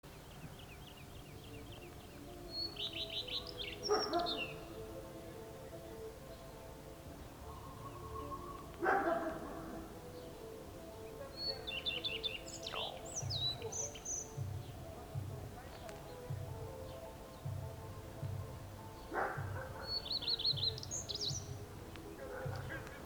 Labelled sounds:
Common Redstart (Phoenicurus phoenicurus)
- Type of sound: song
- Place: Noyabrsk, Gorod Noyabr'sk, Yamalo-Nenetskiy, Russian Federation
- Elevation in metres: 100
- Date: 2018-06-07 06:00